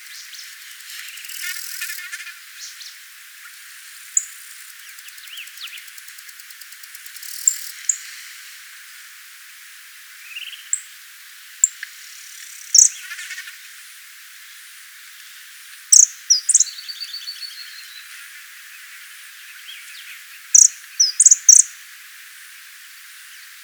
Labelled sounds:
Saffron Finch (Sicalis flaveola)
- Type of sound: song